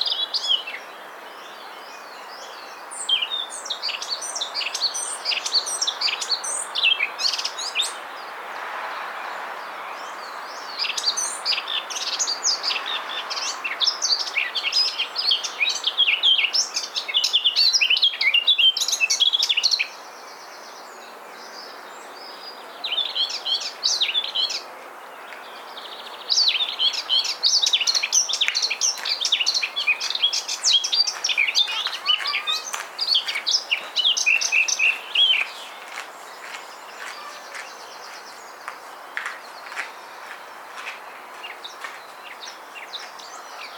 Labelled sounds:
Eurasian Blackcap (Sylvia atricapilla)
- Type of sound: song